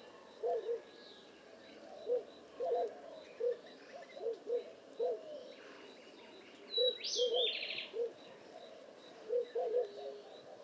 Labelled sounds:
Russet-crowned Motmot (Momotus mexicanus)